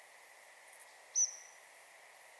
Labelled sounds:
Tree Pipit (Anthus trivialis)
- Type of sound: nocturnal flight call
- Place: Saint-Pavace, Sarthe, Pays de la Loire, France
- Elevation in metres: 50
- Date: 2020-08-24 06:00